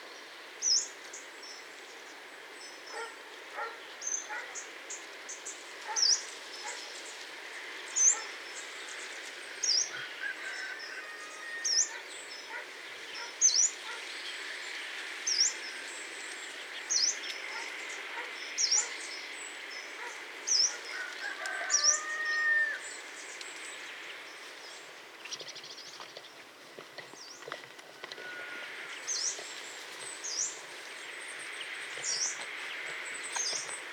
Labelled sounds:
Yellow-browed Warbler (Phylloscopus inornatus)
- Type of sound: call
- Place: Ouessant, Finistère, Bretagne, France
- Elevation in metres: 30
- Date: 2017-10-30 10:00